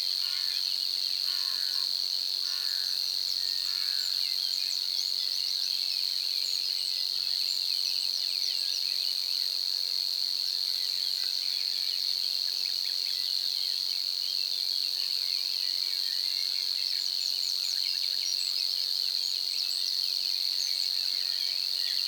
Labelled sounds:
Savi's Warbler (Locustella luscinioides)